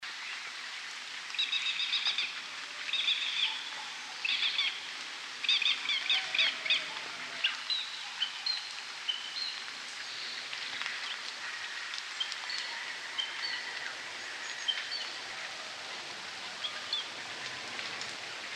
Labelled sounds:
Chilean Flicker (Colaptes pitius)
- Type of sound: call, flight call
- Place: Parque Nacional La Campana, sector Cajón Grande, Olmué, Quillota, Valparaíso., Chile
- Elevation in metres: 420
- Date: 2022-07-11 9:15
- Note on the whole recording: DCB 846-1